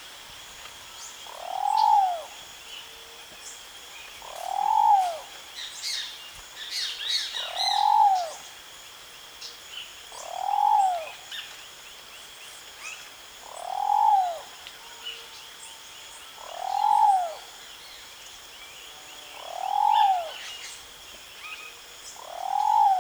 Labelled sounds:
Ruddy Pigeon (Patagioenas subvinacea)
- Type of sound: song